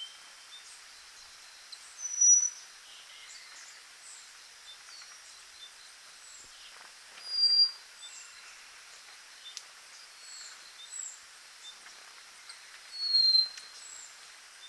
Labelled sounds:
Rufous-headed Tailorbird (Phyllergates heterolaemus)